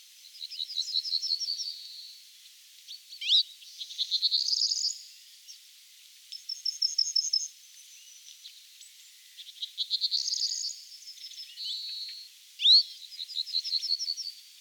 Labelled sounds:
Corn Bunting (Emberiza calandra)
- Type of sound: song
- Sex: male
- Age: adult
- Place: Mörbylånga, Kalmar län, Sweden
- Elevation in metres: 0
- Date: 2022-07-28 06:00